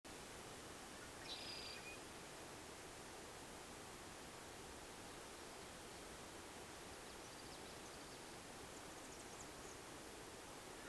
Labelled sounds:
Vaux's Swift (Chaetura vauxi)
- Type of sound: flight call
- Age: adult
- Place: Kitimat-Stikine B (near Kispiox), Kitimat-Stikine, British Columbia, Canada
- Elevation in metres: 360
- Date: 2022-07-11 21:06
- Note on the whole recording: AudioMoth parameters: evice ID : 24F319025D5130B4 Firmware : AudioMoth-Firmware-Basic (1.8.0) Time zone : UTC Sample rate (Hz) : 48000 Gain : Medium Sleep duration (s) : 5 Recording duration (s) : 55 Active recording periods : 2 Recording period 1 : 04:00 - 07:00 (UTC) Recording period 2 : 11:00 - 14:00 (UTC) Earliest recording time : 2022-07-10 00:00:00 (UTC) Latest recording time : 2022-07-13 00:00:00 (UTC) Filter : - Trigger type : - Threshold setting : - Minimum trigger duration (s) : - Habitat: open pool surrounded by a marsh and wetlands complex in the midst of a Interior Western Hemlock, Western Redcedar forest landscape